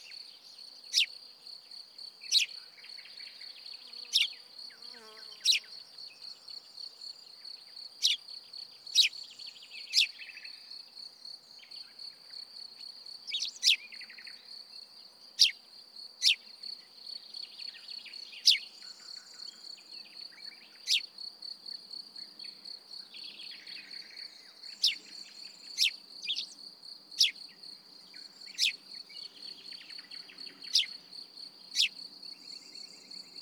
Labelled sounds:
Spanish Sparrow (Passer hispaniolensis)
- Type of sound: call, song
- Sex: male
- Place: Primorsko North, Bulgaria
- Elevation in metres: 60
- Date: 2022-05-10 10:14